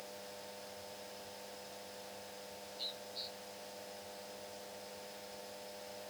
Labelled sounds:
Common Reed Bunting (Emberiza schoeniclus)
- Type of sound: flight call, nocturnal flight call
- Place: Aljarafe (near Sanlúcar la Mayor), Sevilla, Andalucía, Spain
- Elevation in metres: 140
- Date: 2023-09-15 01:35
- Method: in the hand